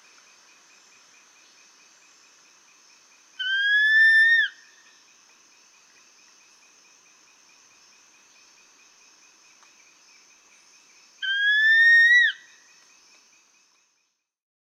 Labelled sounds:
Rufous-tailed Flatbill (Ramphotrigon ruficauda)